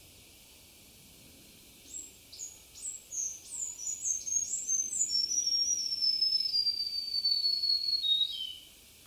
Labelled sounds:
White-rimmed Warbler (Myiothlypis leucoblephara)
- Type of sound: song
- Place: Serra da Cantareira State Park. São Paulo, Brazil
- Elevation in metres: 800
- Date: 2012-09-02 09:30